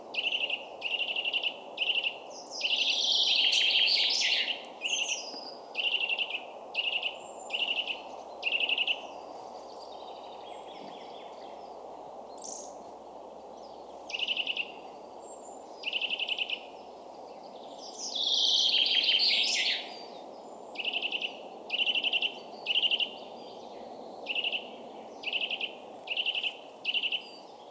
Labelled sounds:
Eurasian Nuthatch (Sitta europaea)
- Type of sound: call
- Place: Stora Tuvan, Umeå, Västerbottens län, Sweden
- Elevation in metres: 0
- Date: 2017-04-18 08:30